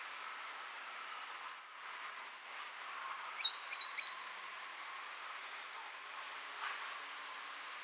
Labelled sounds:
Green Sandpiper (Tringa ochropus)
- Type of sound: nocturnal flight call
- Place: Plaça Vila VNG - Catalunya, Spain
- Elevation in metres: 20
- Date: 2024-03-01 00:30